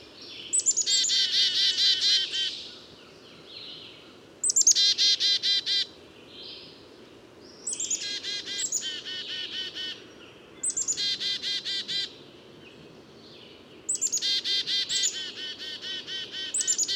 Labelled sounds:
Black-capped Chickadee (Poecile atricapillus)